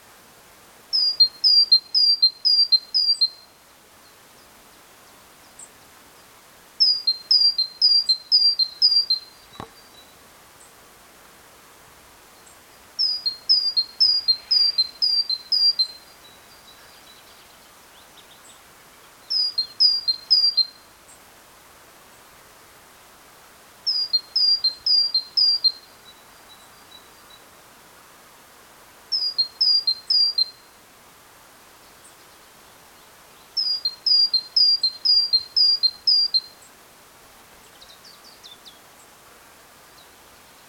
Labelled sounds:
Great Tit (Parus major)
- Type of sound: song